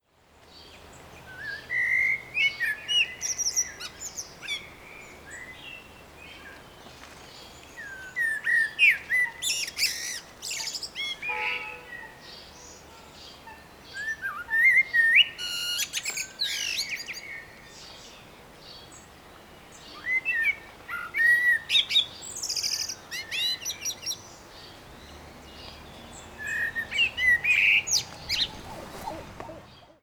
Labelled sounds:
Common Blackbird (Turdus merula)
- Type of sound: song
- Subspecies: azorensis
- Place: Azores, Portugal
- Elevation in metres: 260
- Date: 2015-07-06 16:00
- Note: Same bird as XC263207